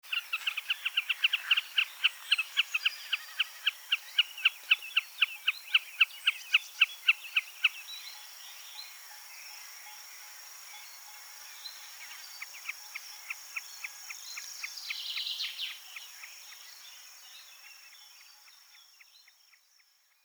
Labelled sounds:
Common Snipe (Gallinago gallinago)
- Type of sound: song
- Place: Murnauer Moos, Ramsach W Ähndl, near Murnau am Staffelsee, Garmisch-Partenkirchen, Oberbayern, Bayern, Germany
- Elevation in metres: 600
- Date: 2018-06-15 07:25
- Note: this morning the Snipes (at least 5 along this way) were very active. Very warm after rainy days